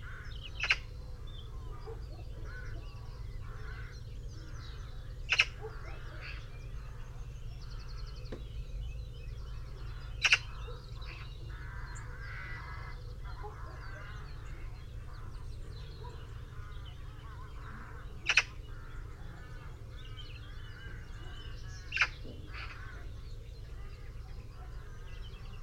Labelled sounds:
Eurasian Magpie (Pica pica)
- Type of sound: call